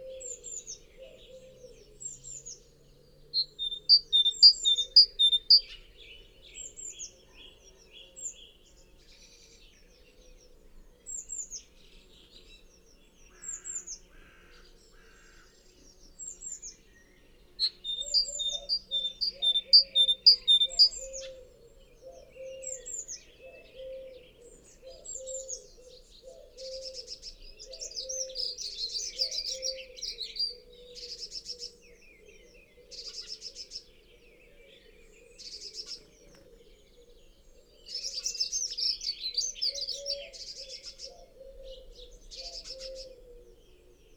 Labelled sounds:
Great Tit (Parus major)
- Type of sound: song